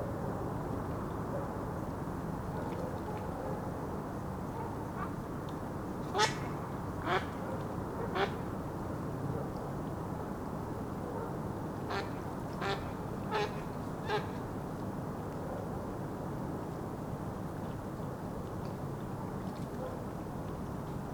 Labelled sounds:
Mallard (Anas platyrhynchos)
- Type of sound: call